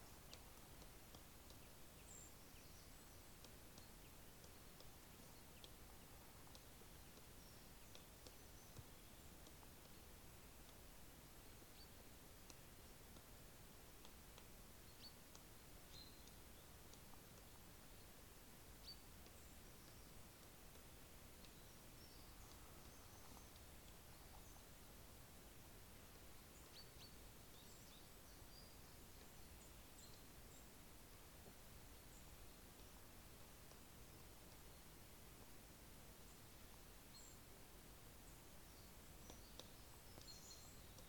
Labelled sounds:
Black Woodpecker (Dryocopus martius)
- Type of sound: drumming